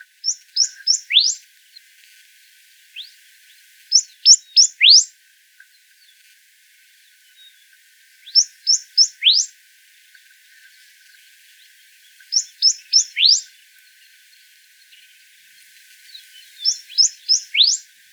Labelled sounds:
Wailing Cisticola (Cisticola lais)
- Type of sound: call
- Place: Klerksdorp, Southern DC, North West, South Africa
- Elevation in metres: 1500
- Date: 2018-01-11 06:00
- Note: Calling from fence on high grassland area